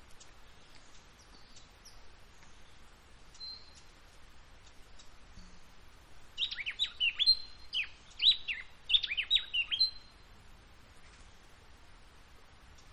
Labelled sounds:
Grey-breasted Wood Wren (Henicorhina leucophrys)
- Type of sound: song